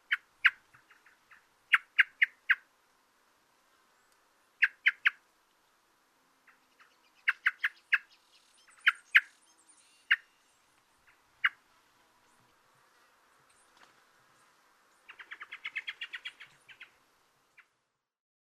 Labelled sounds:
Great Thrush (Turdus fuscater)
- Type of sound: call